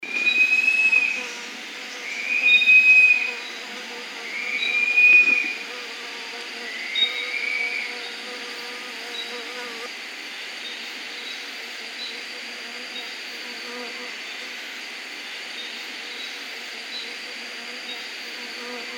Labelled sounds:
Crested Partridge (Rollulus rouloul)
- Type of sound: song
- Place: Bakalalan-Bario Rd, Sarawak, Indonesia
- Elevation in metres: 1200
- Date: 2014-04-13 08:58